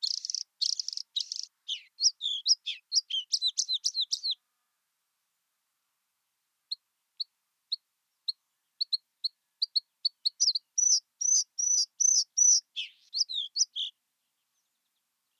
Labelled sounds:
Bluethroat (Luscinia svecica)
- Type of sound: song